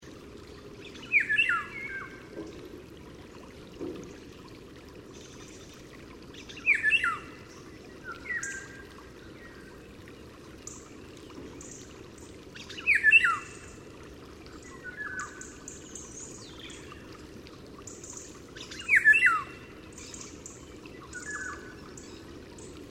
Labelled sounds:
Eurasian Golden Oriole (Oriolus oriolus)
- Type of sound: call, song
- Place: Abrera, El Baix Llobregat, Catalunya, Spain
- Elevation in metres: 100
- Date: 2021-07-23 08:30